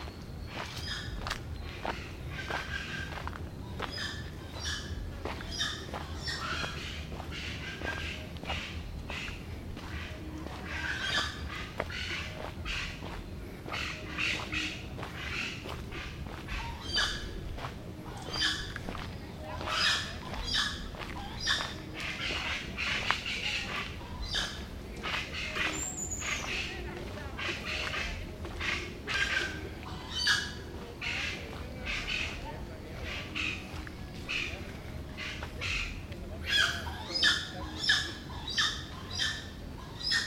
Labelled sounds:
Plain Chachalaca (Ortalis vetula)